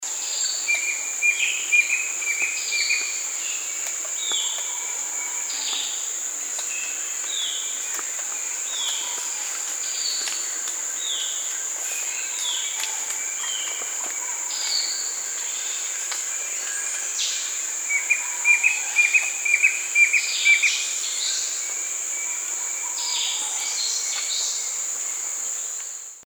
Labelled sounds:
Klages's Antwren (Myrmotherula klagesi)
- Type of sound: song
- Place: Anavilhanas Archipelago, Brazil
- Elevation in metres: 16
- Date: 2001-07-02 09:11